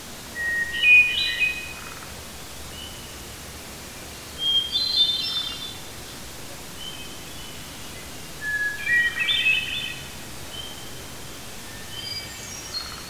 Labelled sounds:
Hermit Thrush (Catharus guttatus)